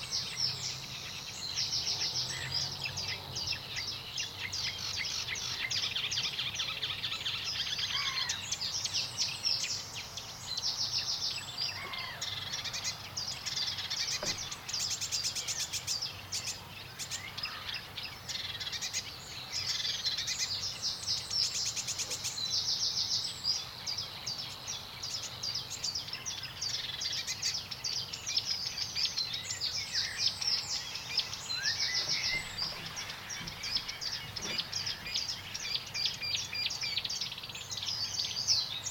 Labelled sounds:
Savi's Warbler (Locustella luscinioides)
- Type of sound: song